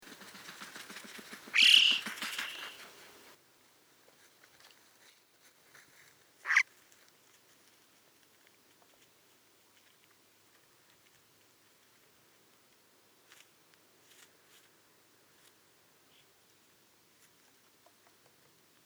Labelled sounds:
Alpine Chough (Pyrrhocorax graculus)
- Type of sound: call
- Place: Karwendelspitze, Mittenwald, Upper Bavaria, Bavaria, Germany
- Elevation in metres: 2300
- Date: 2014-07-05 19:00